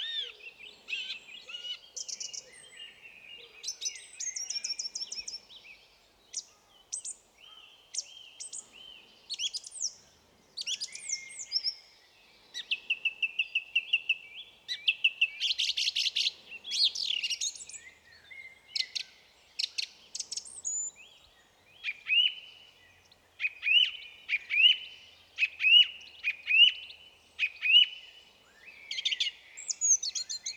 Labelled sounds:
Song Thrush (Turdus philomelos)
- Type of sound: song